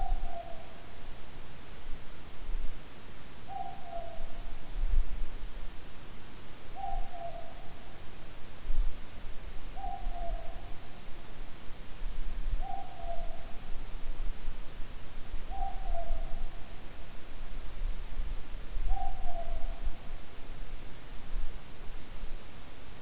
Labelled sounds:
Australian Boobook (Ninox boobook)
- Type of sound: song